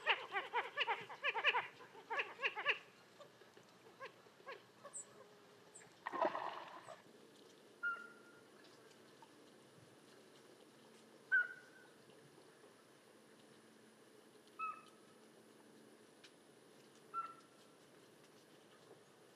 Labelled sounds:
Pied-billed Grebe (Podilymbus podiceps)